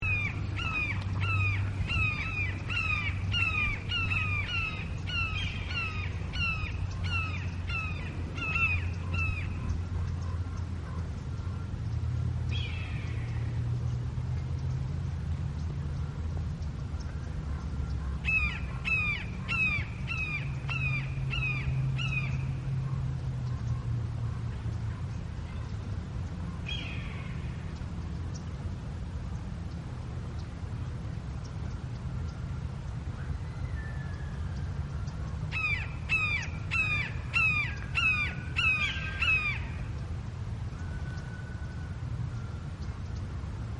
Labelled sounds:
Red-shouldered Hawk (Buteo lineatus)
- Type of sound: alarm call
- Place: Fountain Valley, Orange County, California, United States
- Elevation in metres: 10
- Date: 2017-12-27 12:40